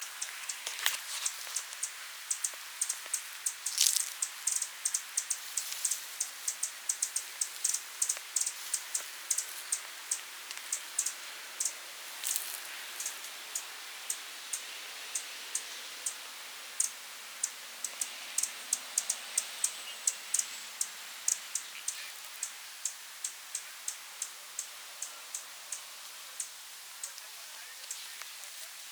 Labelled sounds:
Buff-bellied Hummingbird (Amazilia yucatanensis)
- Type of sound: call
- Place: Estero Llano Grande State Park, Weslaco, Hidalgo, Texas, United States
- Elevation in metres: 20
- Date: 2016-10-14 12:30
- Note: High pass filter (3000Hz, 12dB roll off); Amplified (25dB)